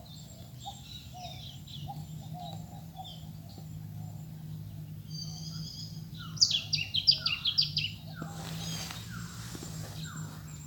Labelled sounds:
Lemon-bellied Flyrobin (Microeca flavigaster)
- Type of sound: song